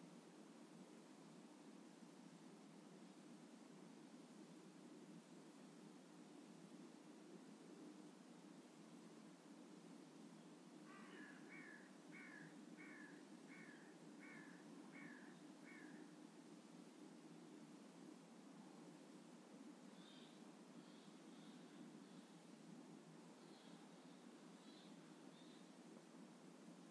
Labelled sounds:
Carrion Crow (Corvus corone)